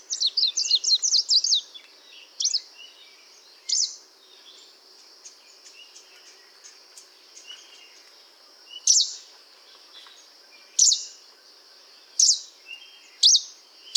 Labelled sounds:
Greenish Warbler (Phylloscopus trochiloides)